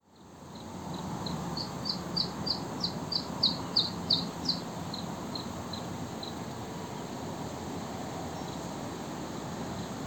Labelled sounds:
Iberian Chiffchaff (Phylloscopus ibericus)
- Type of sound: song
- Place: Oviedo (near Soto de Ribera), Asturias, Principado de Asturias, Spain
- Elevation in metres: 120
- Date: 2020-07-05 15:45
- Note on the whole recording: Grabado en bosque de ribera